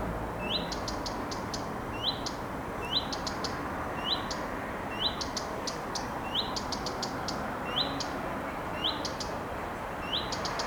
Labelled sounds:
Common Redstart (Phoenicurus phoenicurus)
- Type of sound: alarm call